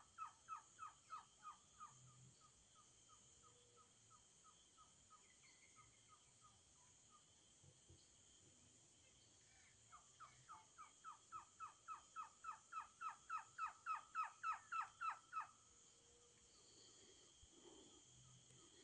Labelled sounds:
Green-backed Trogon (Trogon viridis)
- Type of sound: song